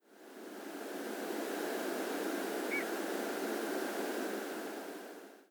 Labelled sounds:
Little Bittern (Ixobrychus minutus)
- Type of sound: flight call
- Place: Tychy Hetmańska (near Tychy), Tychy, śląskie, Poland
- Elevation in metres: 260
- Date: 2019-08-31 03:24